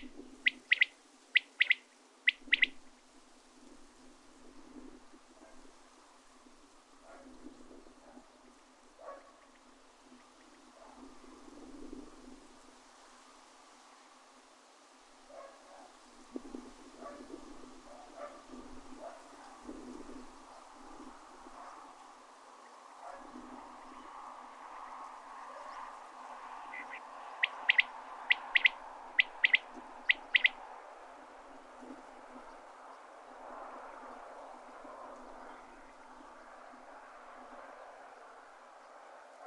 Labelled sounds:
Common Quail (Coturnix coturnix)
- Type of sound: song